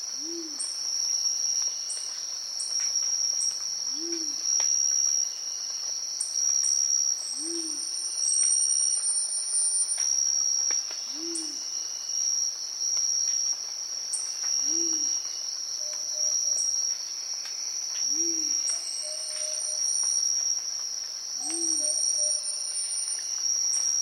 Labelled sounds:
Timor Stubtail (Urosphena subulata)